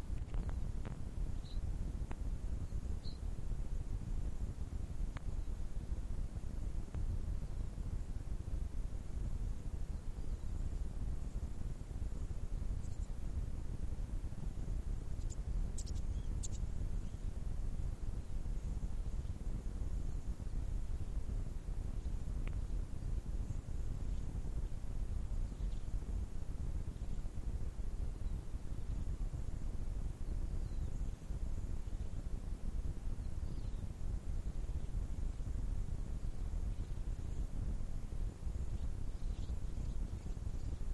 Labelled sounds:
Anteater Chat (Myrmecocichla aethiops)
- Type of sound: call